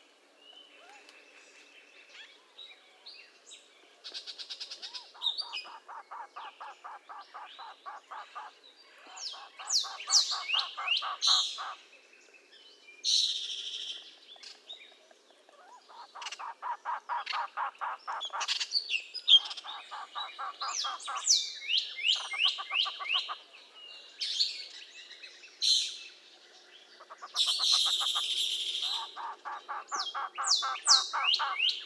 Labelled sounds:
Elegant Trogon (Trogon elegans)